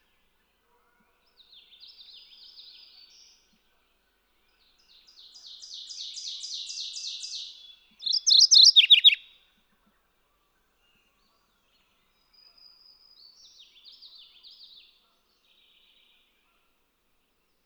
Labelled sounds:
Mourning Warbler (Geothlypis philadelphia)
- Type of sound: song